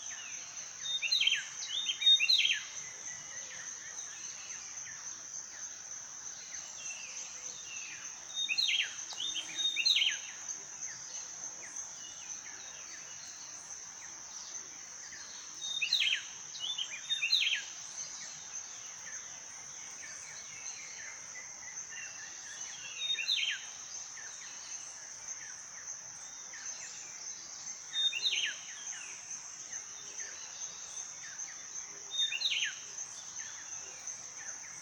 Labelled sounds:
Rufous-breasted Wren (Pheugopedius rutilus)
- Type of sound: song